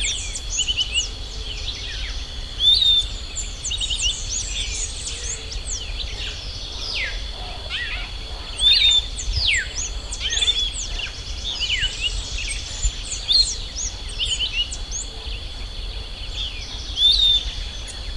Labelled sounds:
Piratic Flycatcher (Legatus leucophaius)
- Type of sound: song